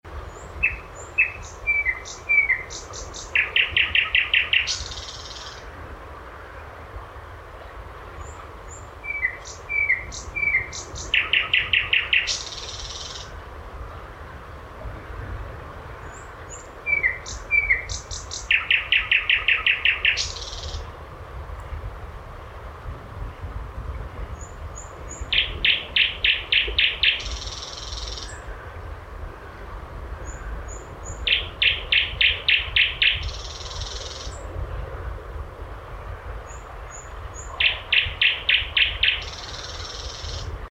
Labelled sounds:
Thrush Nightingale (Luscinia luscinia)
- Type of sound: song
- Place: Lörudden, Sundsvall, Västernorrlands län, Sweden
- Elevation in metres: 0
- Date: 2020-06-03 22:00